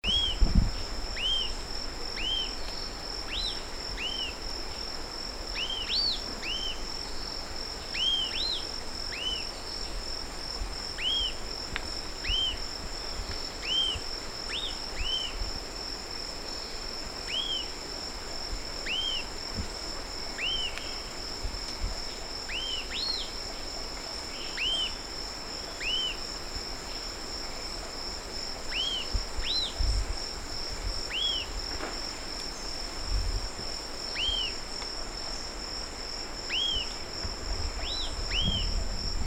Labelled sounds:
White-crowned Manakin (Pseudopipra pipra)
- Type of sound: song
- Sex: male
- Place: Trairão, Para, Brazil
- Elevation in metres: 110
- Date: 2013-09-20 10:30